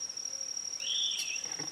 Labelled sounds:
Yellow-bellied Elaenia (Elaenia flavogaster)
- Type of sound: call
- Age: adult
- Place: Cidelândia, Reserva da Suzano, Maranhão: BR, Brazil
- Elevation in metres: 320
- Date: 2022-12-03 9:26
- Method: in the hand